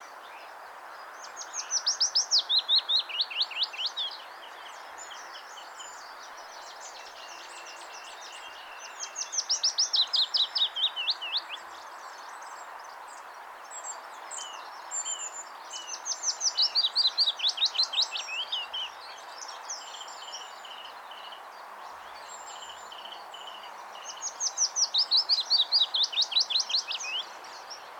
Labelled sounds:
Willow Warbler (Phylloscopus trochilus)
- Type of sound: song
- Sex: male
- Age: adult
- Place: Great Britain (near London), Greater London, England, United Kingdom
- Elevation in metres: 0
- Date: 2021-04-28 06:48
- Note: Unmodified recording using Tascam DR-05x with Shot Gun Mic and high pass filter at around 1.8kh